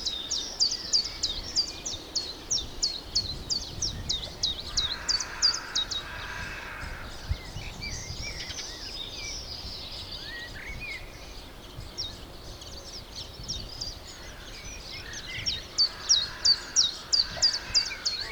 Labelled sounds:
Common Chiffchaff (Phylloscopus collybita)
- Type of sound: song